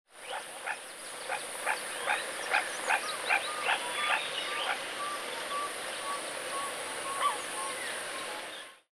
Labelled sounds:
Bruce's Green Pigeon (Treron waalia)
- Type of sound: call
- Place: Tendaba, Kiang Central, Lower River, Gambia
- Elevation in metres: 20
- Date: 2018-06-21 12:30